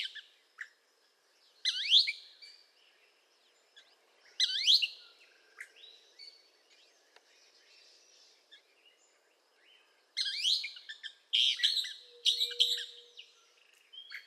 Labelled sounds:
Thick-billed Kingbird (Tyrannus crassirostris)
- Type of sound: call